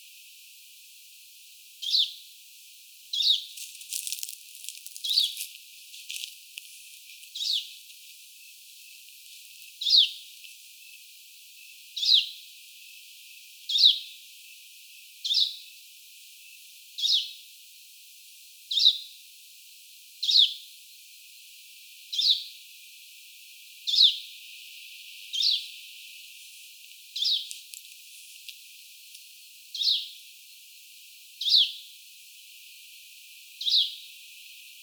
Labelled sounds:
Painted Whitestart (Myioborus pictus)
- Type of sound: call